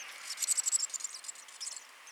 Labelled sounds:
Great Tit (Parus major)
- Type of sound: begging call
- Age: adult
- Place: Ville-d'Avray, Hauts-de-Seine, Île-de-France, France
- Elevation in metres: 130
- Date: 2020-04-26 18:00
- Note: Nestbox